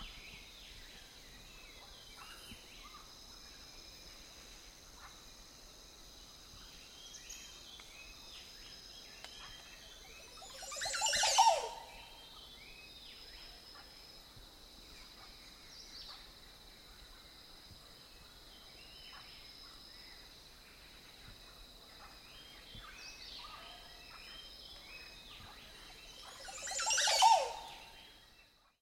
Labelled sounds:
Montezuma Oropendola (Psarocolius montezuma)
- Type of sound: song